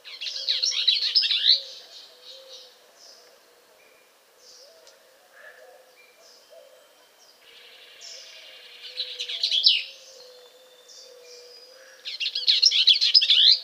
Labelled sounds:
Bell's Vireo (Vireo bellii)
- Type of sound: song